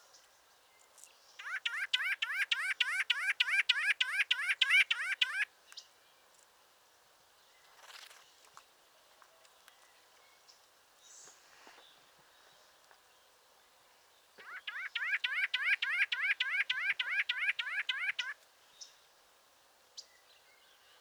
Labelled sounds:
Boucard's Wren (Campylorhynchus jocosus)
- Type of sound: song